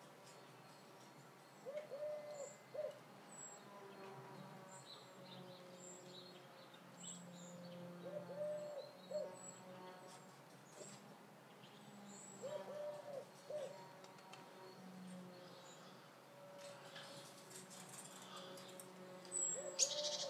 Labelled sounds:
Eurasian Collared Dove (Streptopelia decaocto)
- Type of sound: call